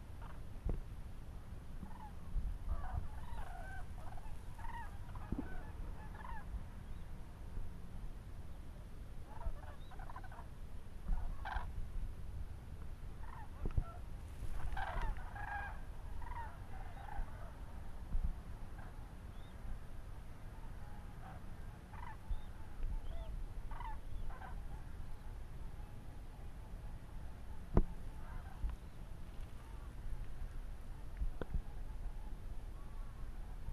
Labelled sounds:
Common Crane (Grus grus)